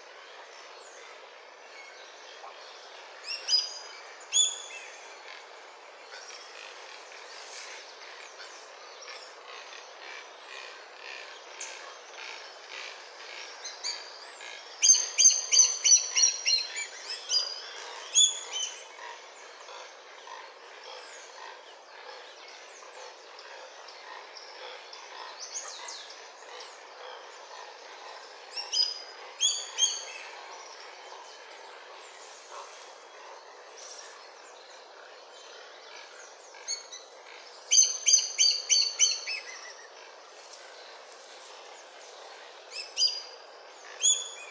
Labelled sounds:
Common Black Hawk (Buteogallus anthracinus)
- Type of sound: song